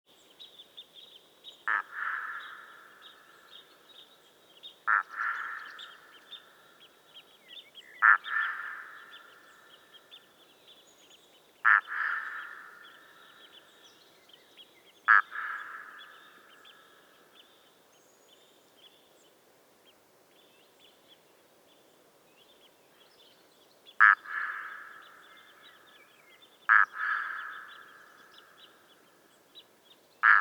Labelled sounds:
Red-throated Loon (Gavia stellata)
- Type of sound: alarm call
- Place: Tivedens National Park, Västergötland, Sweden
- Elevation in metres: 170
- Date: 2014-07-15 07:13